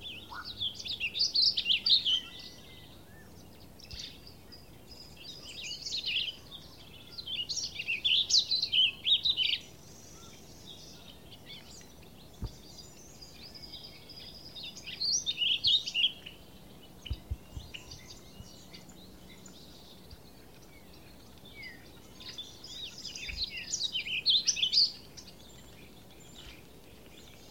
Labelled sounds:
Warbling Vireo (Vireo gilvus)
- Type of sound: song